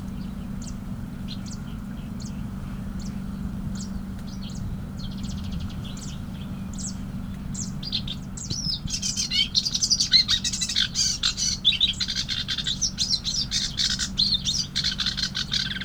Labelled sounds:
Sedge Warbler (Acrocephalus schoenobaenus)
- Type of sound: song